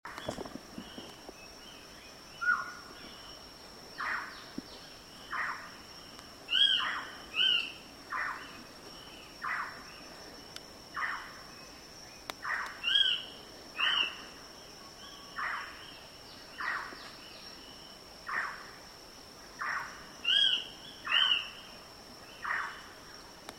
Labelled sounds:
Hornbill Friarbird (Philemon yorki)
- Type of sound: call
- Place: Cassowary House, Kuranda, Queensland, Australia
- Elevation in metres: 360
- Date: 2013-12-21 05:00